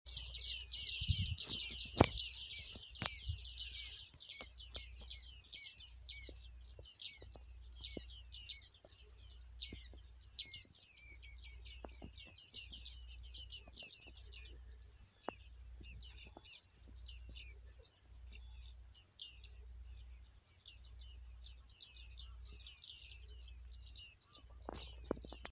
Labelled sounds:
Bearded Reedling (Panurus biarmicus)
- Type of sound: call
- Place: Gmina Wolin (near Wolin), Kamień County, West Pomeranian Voivodeship, Poland
- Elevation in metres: 0
- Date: 2022-10-23 11:30